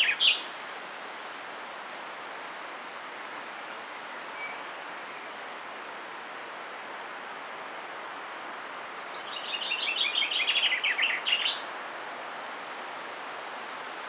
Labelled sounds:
Common Chaffinch (Fringilla coelebs)
- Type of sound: song